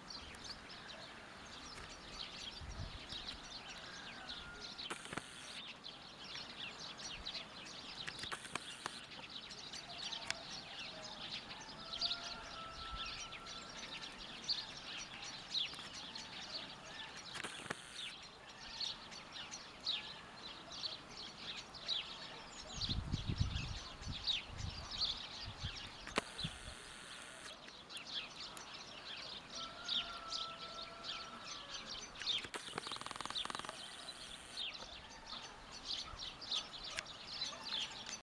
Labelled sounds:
House Sparrow (Passer domesticus)